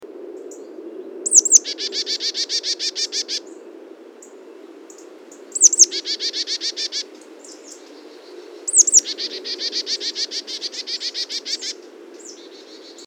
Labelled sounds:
Marsh Tit (Poecile palustris)
- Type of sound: scolding?
- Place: Dune reserve near Castricum, Noord-Holland, Netherlands
- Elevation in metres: 0
- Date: 2009-06-04 16:40
- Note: Birds seen. Had the impression they were not pleased with my presence; guess it is a scolding call